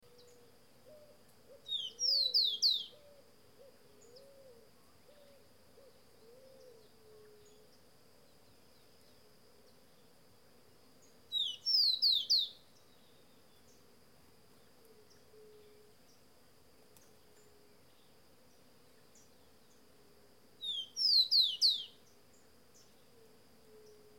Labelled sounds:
Rufous-collared Sparrow (Zonotrichia capensis)
- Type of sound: call
- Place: Uruguay Department, Entre Rios, Argentina
- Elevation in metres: 0
- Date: 2020-11-14 09:00